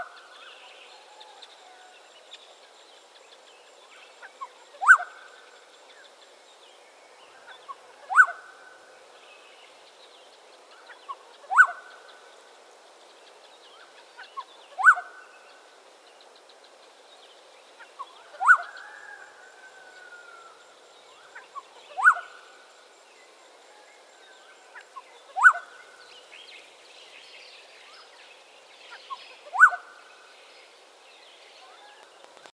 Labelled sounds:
Black-headed Oriole (Oriolus larvatus)
- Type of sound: song